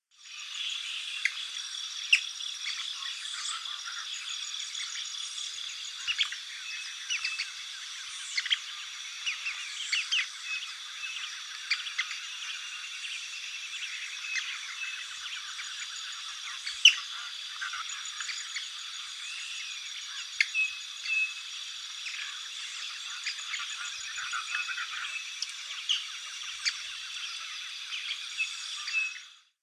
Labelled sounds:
Mouse-colored Tyrannulet (Phaeomyias murina)
- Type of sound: call
- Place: Quebrada Upaquihua, San Martín, Peru
- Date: 2008-01-02 06:30
- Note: ID certainty 100%. (Archiv. tape 525 side A track 3 seq. A)